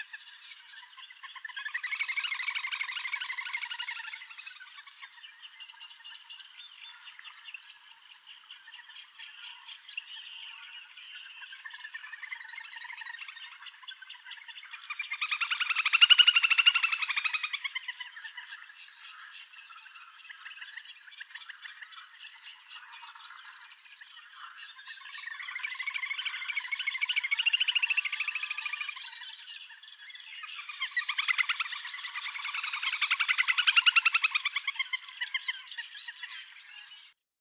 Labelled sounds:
Little Grebe (Tachybaptus ruficollis)
- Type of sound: song